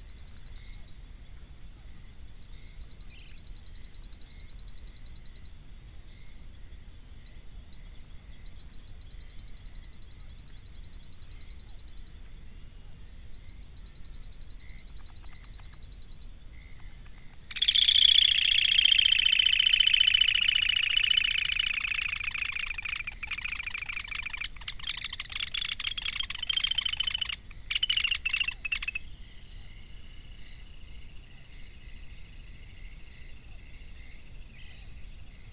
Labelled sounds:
Krattrikse (Laterallus viridis)
- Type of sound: ID certainty 100%. (Archiv. tape 357 side B track 7 seq. C)